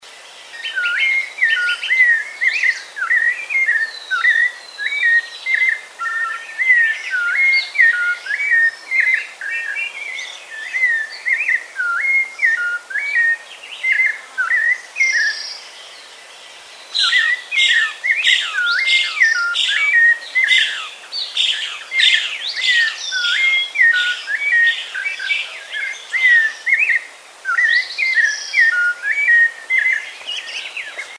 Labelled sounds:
Ecuadorian Thrush (Turdus maculirostris)
- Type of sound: song
- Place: Pindal, Loja, Ecuador
- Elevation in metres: 1200
- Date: 2002-01-03 12:00